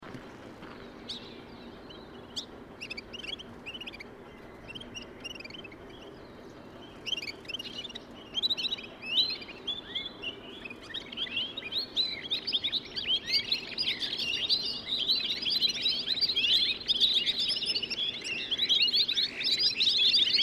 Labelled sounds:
Yemen Linnet (Linaria yemenensis)
- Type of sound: call
- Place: Tanomah, Tanomah, Aseer Province, Saudi Arabia
- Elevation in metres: 2300
- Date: 2022-08-18 13:30